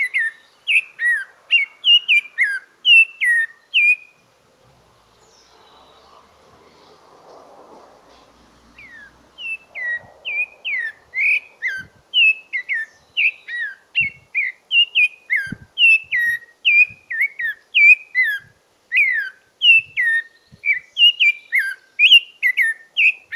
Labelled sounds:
Rufous-bellied Thrush (Turdus rufiventris)
- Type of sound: song